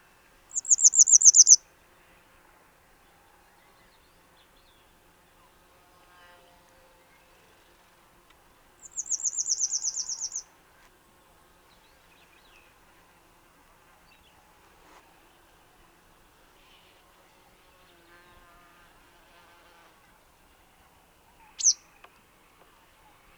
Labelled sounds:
Eastern Yellow Wagtail (Motacilla tschutschensis)